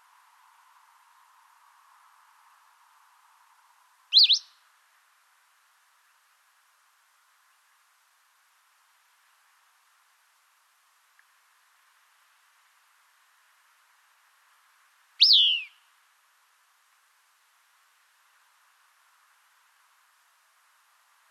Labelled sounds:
Caribbean Elaenia (Elaenia martinica)
- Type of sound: call